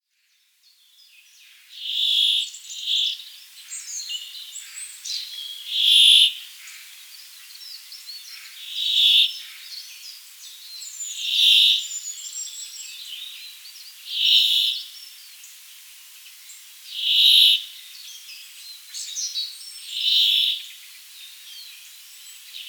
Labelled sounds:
Brambling (Fringilla montifringilla)
- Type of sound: song
- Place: Verdalsora, Verdal, Nord-Trøndelag, Norway
- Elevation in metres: 0
- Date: 2015-04-27 06:30